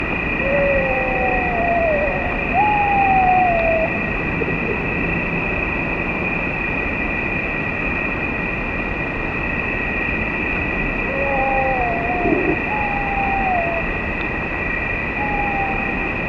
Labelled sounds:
Fea's Petrel (Pterodroma feae)
- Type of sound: call, song
- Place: Cachaco, Ribeira Brava, Cape Verde
- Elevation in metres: 650
- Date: 2022-04-17 21:00